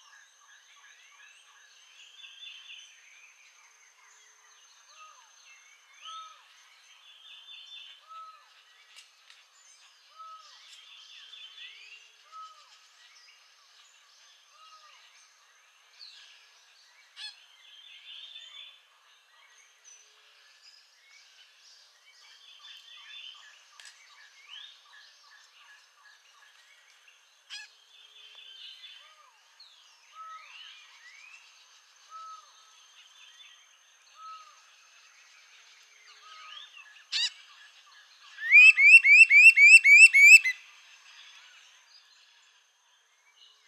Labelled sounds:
Bright-rumped Attila (Attila spadiceus)
- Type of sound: call